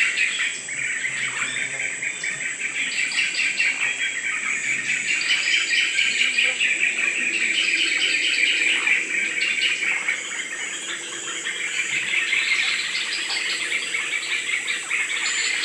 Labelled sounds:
White-fronted Nunbird (Monasa morphoeus)
- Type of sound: call